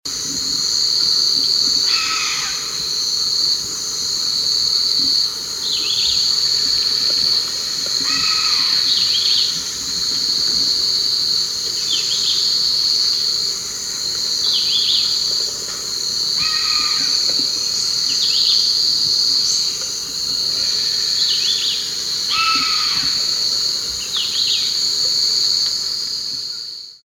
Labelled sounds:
Dusky-capped Greenlet (Pachysylvia hypoxantha)
- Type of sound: song
- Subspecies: fuscicapillus
- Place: Napo: "Yachana Lodge", Ecuador
- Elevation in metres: 300
- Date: 1996-09-11 08:30